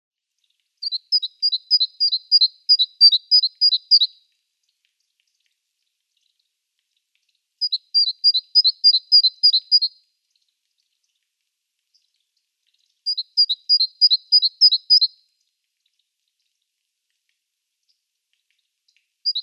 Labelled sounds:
Great Tit (Parus major)
- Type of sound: song
- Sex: male
- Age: adult
- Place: Gmina Lwówek Śląski (near Lwówek Śląski), Powiat lwówecki, Dolnośląskie, Poland
- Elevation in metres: 220
- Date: 2024-02-08 9:00
- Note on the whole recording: Lonely male A